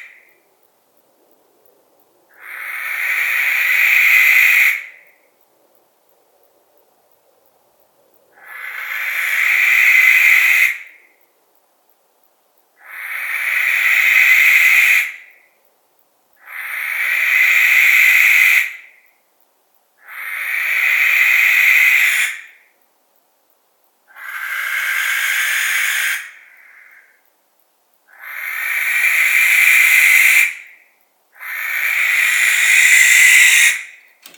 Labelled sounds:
Western Barn Owl (Tyto alba)
- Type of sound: song